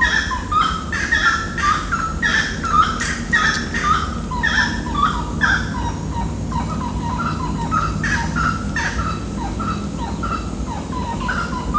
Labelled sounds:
Grey-cowled Wood Rail (Aramides cajaneus)
- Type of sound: song